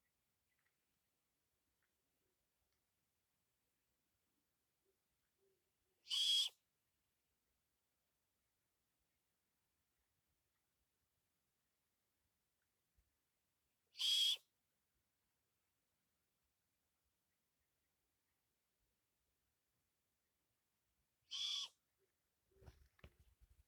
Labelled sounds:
Great Horned Owl (Bubo virginianus)
- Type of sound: call